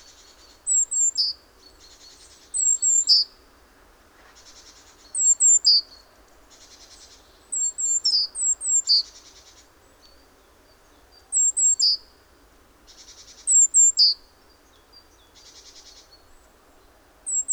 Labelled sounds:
Great Tit (Parus major)
- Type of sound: alarm call